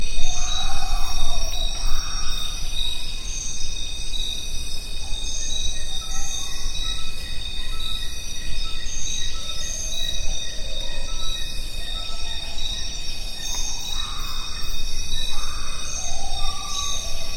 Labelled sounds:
Sunda Frogmouth (Batrachostomus cornutus)
- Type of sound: call
- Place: Sumay, Tebo Regency, Jambi, Indonesia
- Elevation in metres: 110
- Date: 2015-06-20 05:35